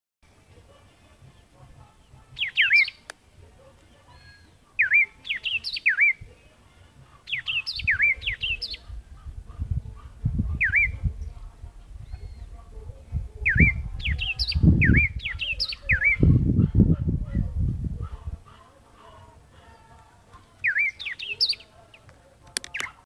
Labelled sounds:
Long-billed Wren (Cantorchilus longirostris)
- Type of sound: song
- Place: Caatinga do Riacho grande-Pão de Açúcar-Alagoas-Brasil, Brazil
- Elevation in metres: 300
- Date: 2012-04-10 08:05
- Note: Dueto. macho e femea cantam em sincronia